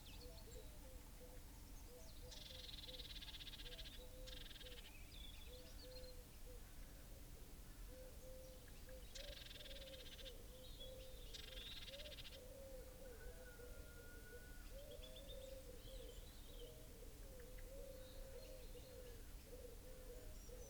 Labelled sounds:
Eurasian Blue Tit (Cyanistes caeruleus)
- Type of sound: call
- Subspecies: obscurus
- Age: adult
- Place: Ryedale District, (near Helperthorpe), North Yorkshire, England, United Kingdom
- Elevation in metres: 80
- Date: 2021-01-31 07:27
- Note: Blue tit call ... dpa 4060s to twigs to Zoom H5 ... not edited ... background noise